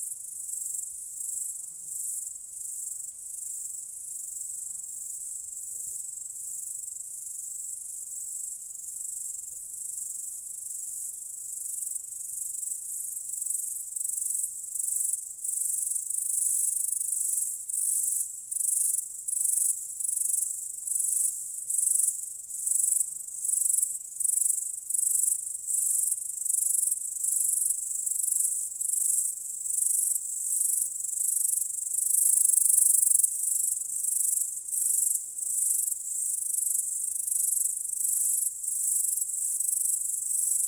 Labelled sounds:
Calabrian Green Bush-cricket (Tettigonia silana)
- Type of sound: calling song